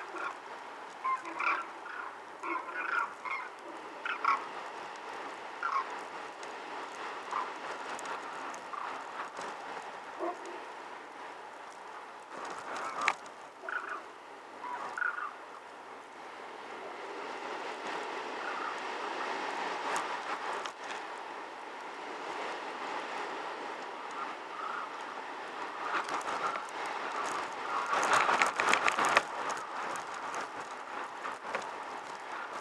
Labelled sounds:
Demoiselle Crane (Grus virgo)
- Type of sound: nocturnal flight call